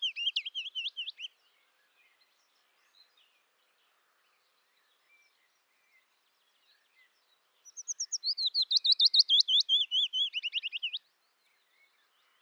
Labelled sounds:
Willow Warbler (Phylloscopus trochilus)
- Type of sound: song